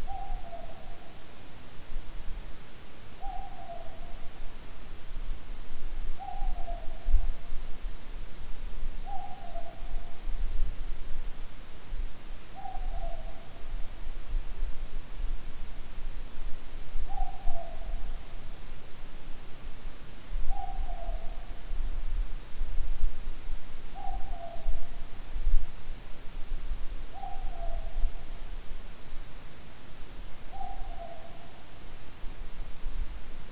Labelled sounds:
Australian Boobook (Ninox boobook)
- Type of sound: song